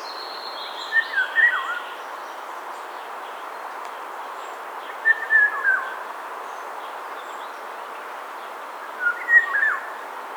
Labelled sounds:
Eurasian Golden Oriole (Oriolus oriolus)